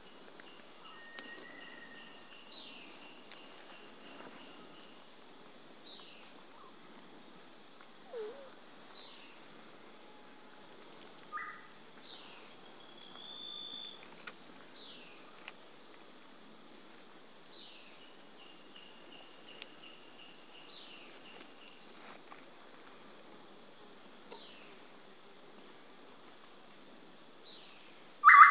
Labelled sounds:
Black-capped Tinamou (Crypturellus atrocapillus)
- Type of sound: song